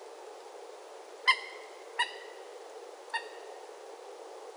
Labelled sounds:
Common Moorhen (Gallinula chloropus)
- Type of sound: flight call, nocturnal flight call
- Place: Les préjaudes (near Feuguerolles-Bully), Calvados, Normandy, France
- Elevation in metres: 40
- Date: 2024-03-29 22:34